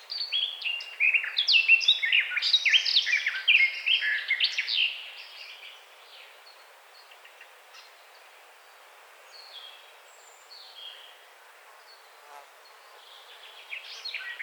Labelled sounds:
Garden Warbler (Sylvia borin)
- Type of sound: song